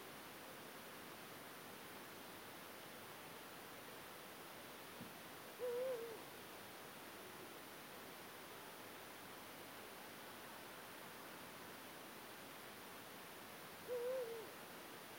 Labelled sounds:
Eurasian Eagle-Owl (Bubo bubo)
- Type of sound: song